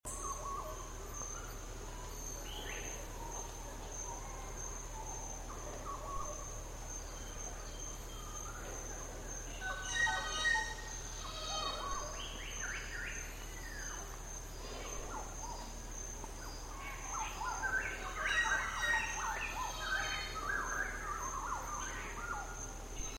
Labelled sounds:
Southern Variable Pitohui (Pitohui uropygialis)
- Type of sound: call
- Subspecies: brunneiceps
- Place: Kiunga-Tabubil road, km 17, Western Province, Papua New Guinea
- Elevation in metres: 70
- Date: 2014-07-22 16:30